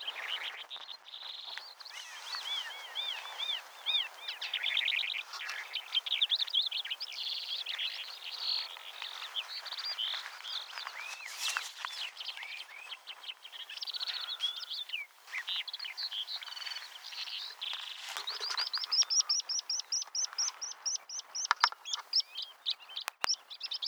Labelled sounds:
Calandra Lark (Melanocorypha calandra)